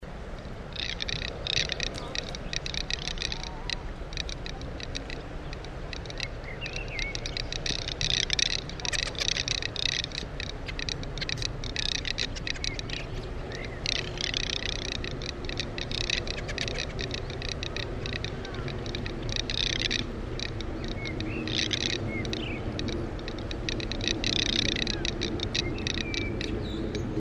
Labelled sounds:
Garganey (Spatula querquedula)
- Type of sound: call, song
- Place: Ladispoli, Città Metropolitana di Roma, Lazio, Italy
- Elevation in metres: 0
- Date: 2017-03-31 19:30